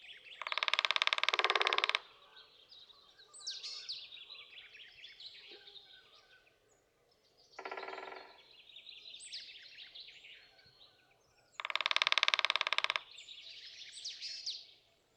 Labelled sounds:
Lesser Spotted Woodpecker (Dryobates minor)
- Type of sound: drumming